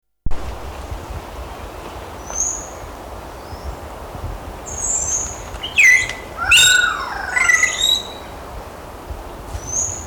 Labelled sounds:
Tongan Megapode (Megapodius pritchardii)
- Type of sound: duet, song
- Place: Hikutemotu, Niuafo'ou Island, Tonga
- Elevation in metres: 40
- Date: 2010-09-28